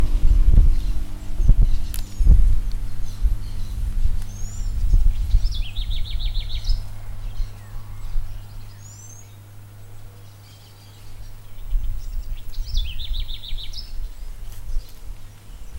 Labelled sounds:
House Wren (Troglodytes aedon)
- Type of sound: song
- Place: Distracción, La Guajira, Colombia
- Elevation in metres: 200
- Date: 2016-06-30 08:30
- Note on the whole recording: A single individual on a isolated tree near a highway between Distraccion and Chorrera. Recording distance was 8 meters